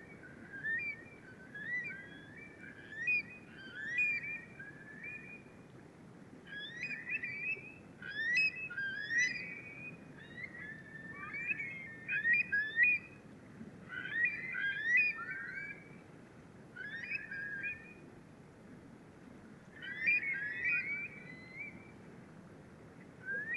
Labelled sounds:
Eurasian Curlew (Numenius arquata)
- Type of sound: nocturnal flight call